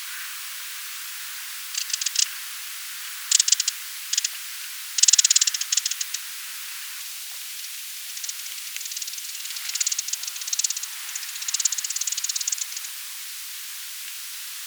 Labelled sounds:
Spectacled Warbler (Curruca conspicillata)
- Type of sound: alarm call, call
- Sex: female
- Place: Saintes-Maries-de-la-Mer, Bouches-du-Rhône, Provence-Alpes-Côte d'Azur, France
- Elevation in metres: 0
- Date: 2017-05-26 20:00